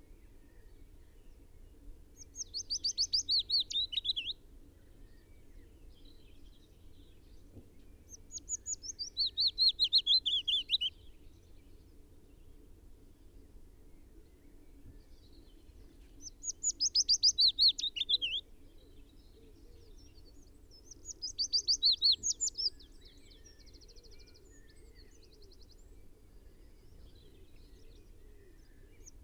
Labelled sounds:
Willow Warbler (Phylloscopus trochilus)
- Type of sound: song